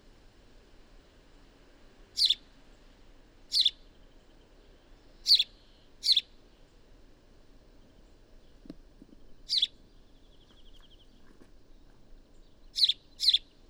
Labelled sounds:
House Sparrow (Passer domesticus)
- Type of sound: song